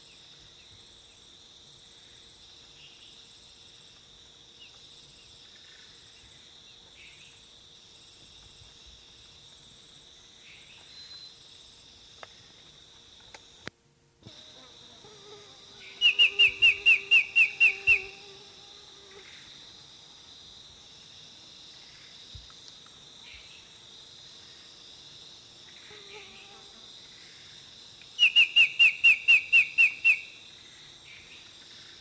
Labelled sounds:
Black-headed Antbird (Percnostola rufifrons)
- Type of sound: song